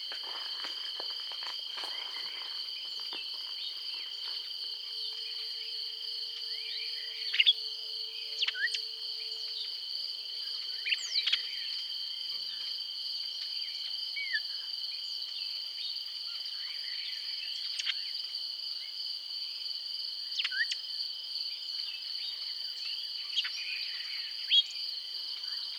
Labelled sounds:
Hooded Oriole (Icterus cucullatus)